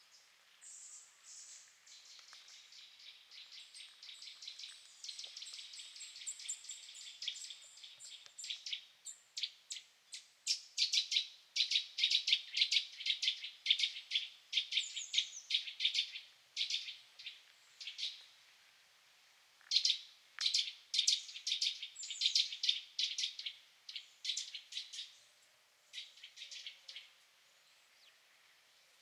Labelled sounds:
Eurasian Nuthatch (Sitta europaea)
- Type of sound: alarm call, call
- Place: Chassey, Côte-d'Or, Bourgogne-Franche-Comté, France
- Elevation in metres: 340
- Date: 2023-08-07 08:30
- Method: in the hand